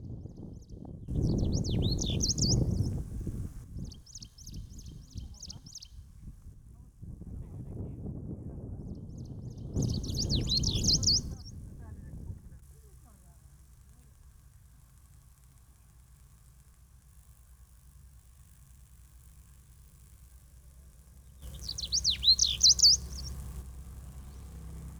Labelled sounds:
Striolated Bunting (Emberiza striolata)
- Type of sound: song
- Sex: male
- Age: adult
- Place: Bopgaon, Pune, Maharashtra, India
- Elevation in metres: 800
- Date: 2021-08-15 11:00